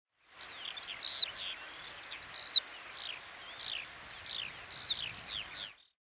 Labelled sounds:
Black Lark (Melanocorypha yeltoniensis)
- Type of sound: flight call
- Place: Korgalzhyn region, Akmola, Kazakhstan
- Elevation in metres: 300
- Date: 2013-05-07 19:20
- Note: Male in flight